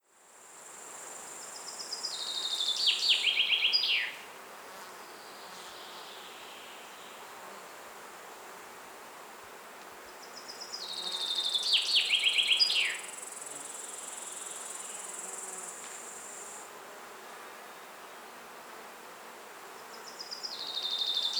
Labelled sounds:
Common Chaffinch (Fringilla coelebs)
- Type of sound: song
- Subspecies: coelebs
- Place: Saint-Julien-en-Beauchêne, Hautes-Alpes, Provence-Alpes-Côte d'Azur, France
- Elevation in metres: 1300
- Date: 2015-07-17 20:30
- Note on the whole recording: Also Tettigonia cantans bushcricket in the background. High-pass filter (750Hz, 6dB)